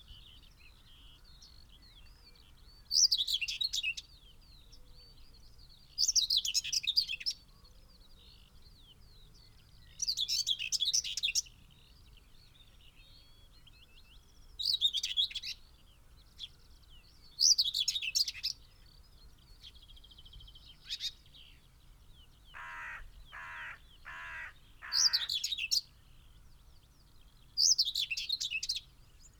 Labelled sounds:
Common Whitethroat (Curruca communis)
- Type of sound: song